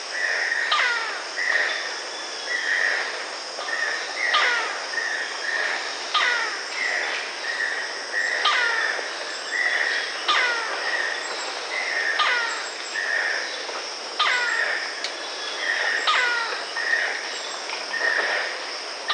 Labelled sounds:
Red-necked Woodpecker (Campephilus rubricollis)
- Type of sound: call